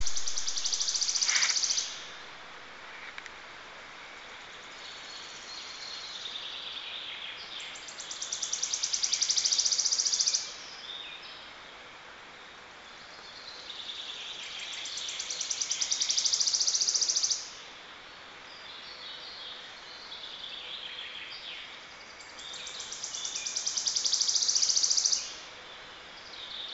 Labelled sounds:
Wood Warbler (Phylloscopus sibilatrix)
- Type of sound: Song
- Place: Kogojar, Russian Federation
- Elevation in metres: 130
- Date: 2010-05-23